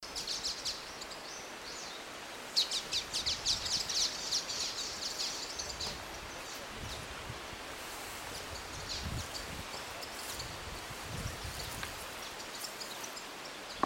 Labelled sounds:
Common Waxbill (Estrilda astrild)
- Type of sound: flight call
- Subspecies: jagoensis
- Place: Bom Successo, Sao Tome
- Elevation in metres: 1200
- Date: 2016-08-01 05:56